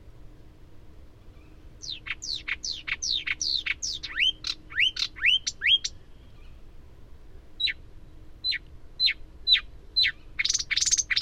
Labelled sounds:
Marsh Warbler (Acrocephalus palustris)